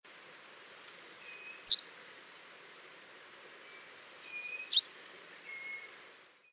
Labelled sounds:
Western Yellow Wagtail (Motacilla flava)
- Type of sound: call, song, subsong
- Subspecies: thunbergi
- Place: Lierne, Trøndelag, Norway
- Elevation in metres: 340
- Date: 2020-06-09 10:30